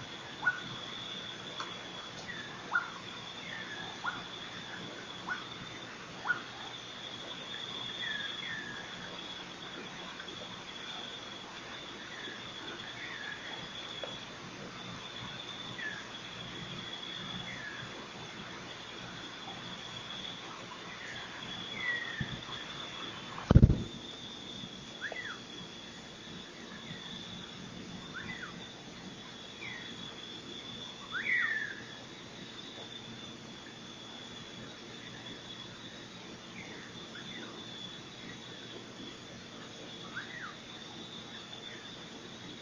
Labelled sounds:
Pauraque (Nyctidromus albicollis)
- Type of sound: calls? song?